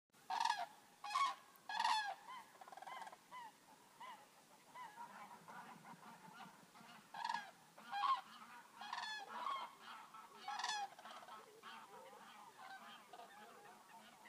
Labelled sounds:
Common Crane (Grus grus)
- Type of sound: call
- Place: Kvismaren Fagelstation, Sweden
- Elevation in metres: 30
- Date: 2015-07-21 00:00
- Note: Small group of circa 10 birds leaving overnight roost at lake Kvismaren, Sweden